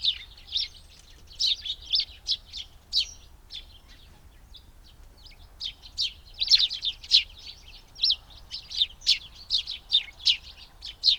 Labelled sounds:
Eurasian Tree Sparrow (Passer montanus)
- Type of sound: call